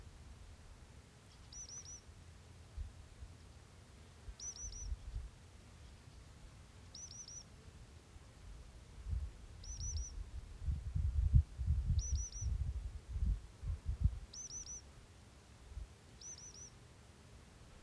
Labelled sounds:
Robin Accentor (Prunella rubeculoides)
- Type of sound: call
- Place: Rubber Mountains, Hainan, Qinghai, China
- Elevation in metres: 3600
- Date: 2022-07-23 15:11